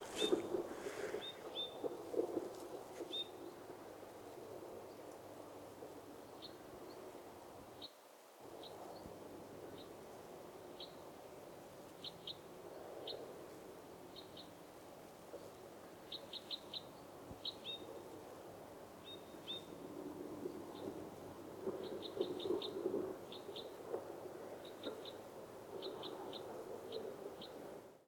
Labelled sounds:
Two-barred Crossbill (Loxia leucoptera)
- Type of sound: call
- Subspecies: bifasciata
- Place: Muraviovka Park, Russian Federation
- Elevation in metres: 120
- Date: 2013-10-23 10:00